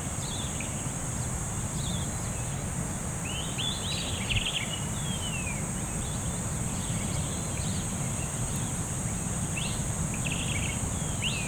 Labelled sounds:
Sombre Greenbul (Andropadus importunus)
- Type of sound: call